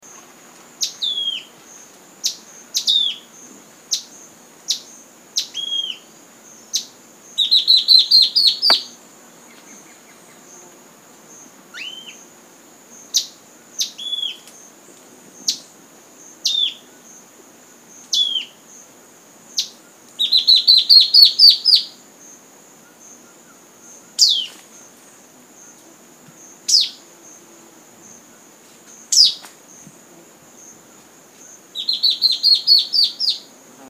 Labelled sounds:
Black-throated Antbird (Myrmophylax atrothorax)
- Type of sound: call, song
- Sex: male
- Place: Campos Amazônicos National Park, Machadinho d'Oeste, Rondônia, Brazil
- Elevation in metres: 100
- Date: 2014-02-02 11:20
- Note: Small patch of forest within campinarana